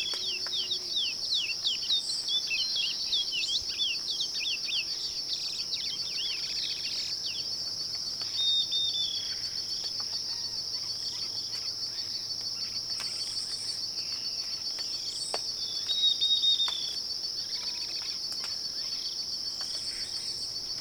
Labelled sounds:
Southern Beardless Tyrannulet (Camptostoma obsoletum)
- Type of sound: song